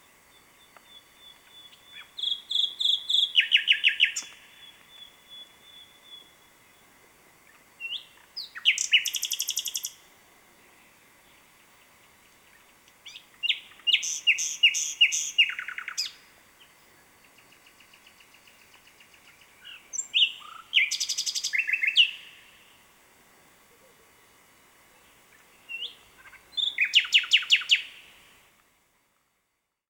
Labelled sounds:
Common Nightingale (Luscinia megarhynchos)
- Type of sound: song